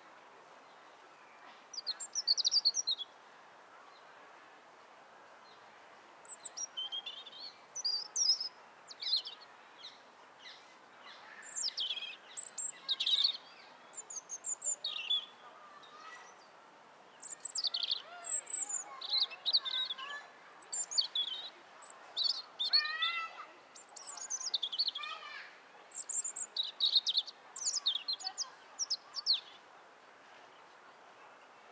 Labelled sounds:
European Robin (Erithacus rubecula)
- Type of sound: song